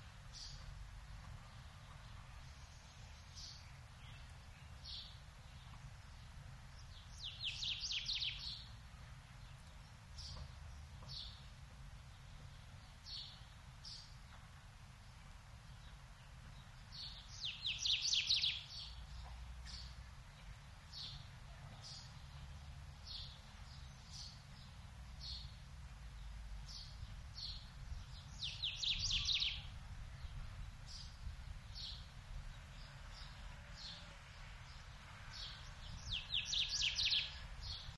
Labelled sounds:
House Bunting (Emberiza sahari)
- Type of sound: song